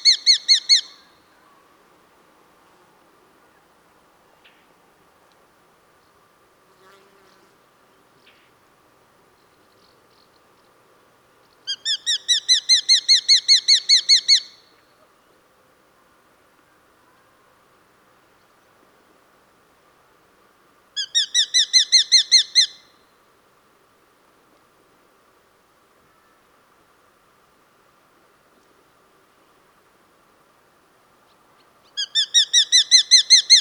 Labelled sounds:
Eurasian Hobby (Falco subbuteo)
- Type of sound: alarm call